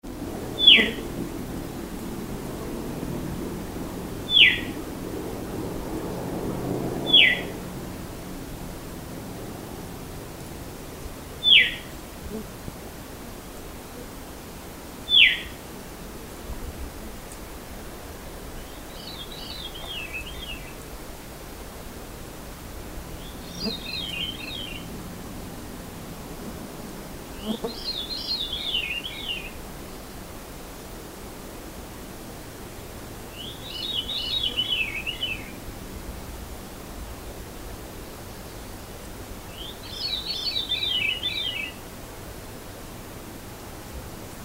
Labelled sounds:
Veery (Catharus fuscescens)
- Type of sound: call
- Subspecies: fuscescens
- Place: Cherohala Skyway, Huckleberry Knob, Nantahala National Forest, North Carolina, United States
- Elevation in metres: 1650
- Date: 2011-05-29
- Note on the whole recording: Call is quite loud but song is much more subtle